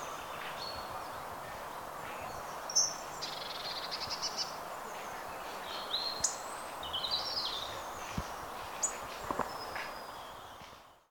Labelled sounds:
Hawfinch (Coccothraustes coccothraustes)
- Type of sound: call